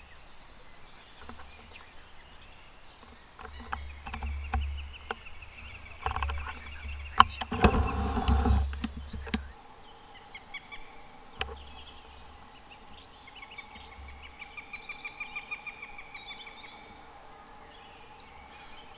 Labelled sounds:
Northern Goshawk (Accipiter gentilis)